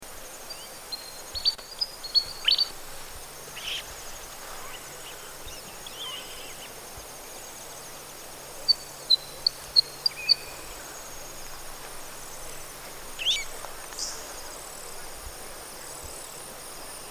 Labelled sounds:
Willie Wagtail (Rhipidura leucophrys)
- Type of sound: song
- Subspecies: melaleuca
- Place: Fera airstrip, Isabel Province, Solomon Islands
- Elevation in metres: 0
- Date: 2015-09-27 06:45